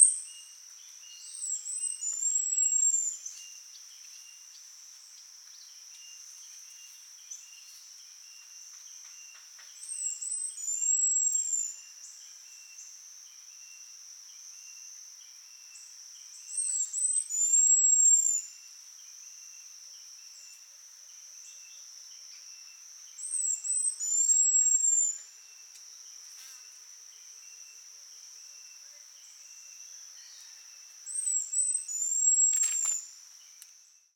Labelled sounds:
Bicol Ground Warbler (Robsonius sorsogonensis)